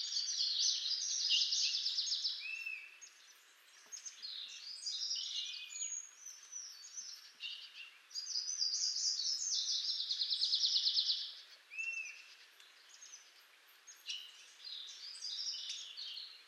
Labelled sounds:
Red-faced Warbler (Cardellina rubrifrons)
- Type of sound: song